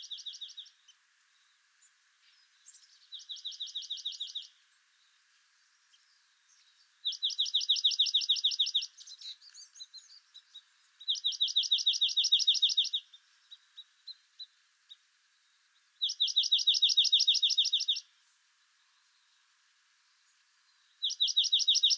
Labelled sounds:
Dark-eyed Junco (Junco hyemalis)
- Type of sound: song